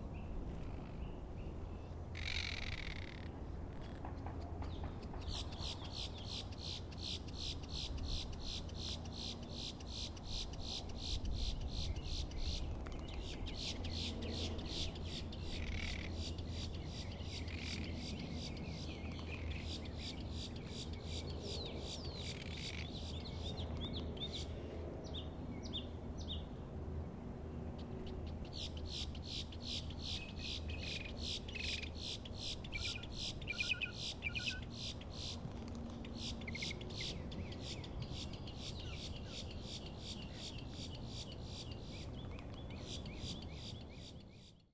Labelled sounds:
Boat-tailed Grackle (Quiscalus major)
- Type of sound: song